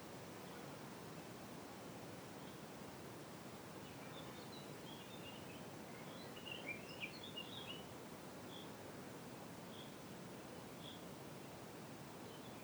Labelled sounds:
Eurasian Blackcap (Sylvia atricapilla)